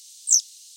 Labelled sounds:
Mexican Sheartail (Doricha eliza)
- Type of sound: call
- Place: restaurant Chiquila, Mexico
- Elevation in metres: 0
- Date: 2016-08-19 12:30